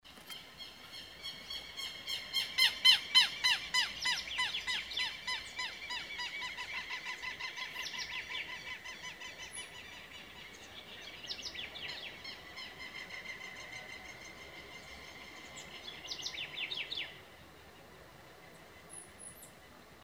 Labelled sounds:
Southern Lapwing (Vanellus chilensis)
- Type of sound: song
- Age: adult
- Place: Fusagasugá, Cundinamarca, Barrio Manila, Colombia
- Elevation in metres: 1800
- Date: 2021-09-22 06:20
- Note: Flying